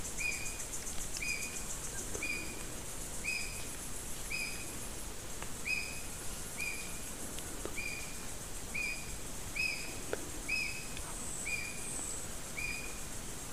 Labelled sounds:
Ornate Hawk-Eagle (Spizaetus ornatus)
- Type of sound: call
- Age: juvenile
- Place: Fazenda São Miguel, Itajá, Goiás, Brazil
- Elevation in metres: 550
- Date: 2024-01-19 11:07
- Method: in the hand